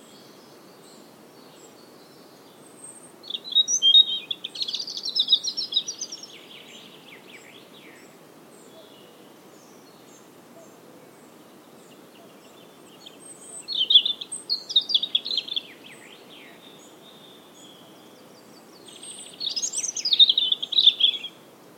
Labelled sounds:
European Robin (Erithacus rubecula)
- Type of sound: song